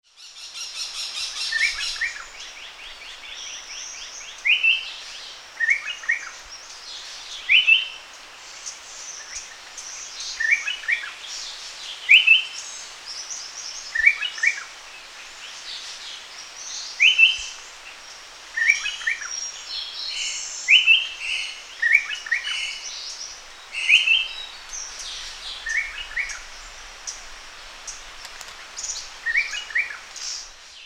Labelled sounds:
Yellow-browed Bulbul (Acritillas indica)
- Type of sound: song
- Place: Periyar, India
- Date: 2008-12-19